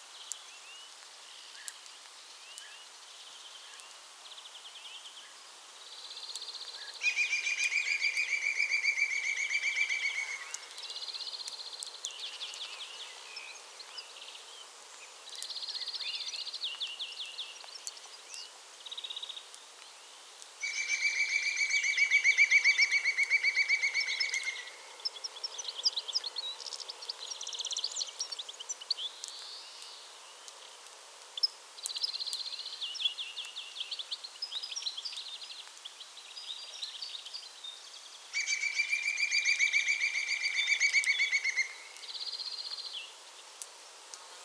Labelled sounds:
Iberian Green Woodpecker (Picus sharpei)
- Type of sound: song